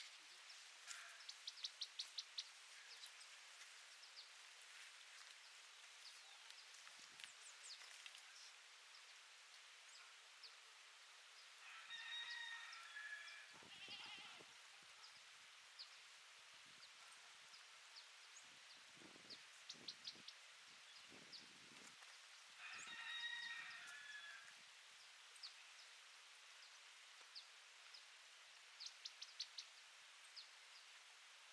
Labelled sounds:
White-throated Tyrannulet (Mecocerculus leucophrys)
- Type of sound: call
- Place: San Marcos, La Calera, Cundinamarca, Colombia
- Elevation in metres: 2900
- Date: 2017-03-02 08:00
- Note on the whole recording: Habitat was cattle pastures with fragmented scrubby forest in the hills outside Bogota (on the road from La Calera to Parque Natural Nacional Chingaza)